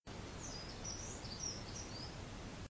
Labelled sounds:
Dunnock (Prunella modularis)
- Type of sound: song
- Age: adult
- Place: Great Britain (near Warminster), Wiltshire, England, United Kingdom
- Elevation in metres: 110
- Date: 2021-01-15 08:00